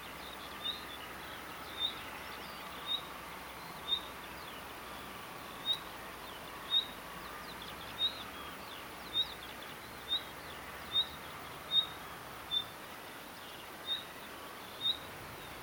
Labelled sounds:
Common Nightingale (Luscinia megarhynchos)
- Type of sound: call
- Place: Saint-Rambert-d'Albon, Drôme, Auvergne-Rhône-Alpes, France
- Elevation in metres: 160
- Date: 2020-04-12 09:30